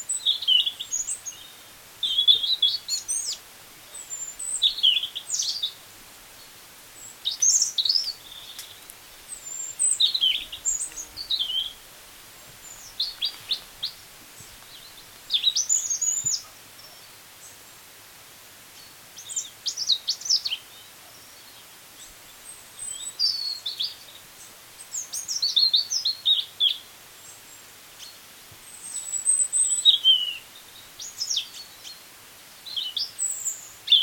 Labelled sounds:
European Robin (Erithacus rubecula)
- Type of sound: song